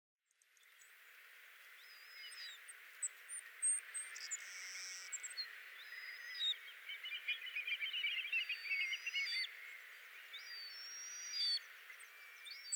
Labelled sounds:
Caspian Tern (Hydroprogne caspia)
- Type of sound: flight call
- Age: juvenile
- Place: Seacoast Dr, Imperial Beach, San Diego Co, California, United States
- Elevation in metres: 0
- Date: 2012-03-23 10:00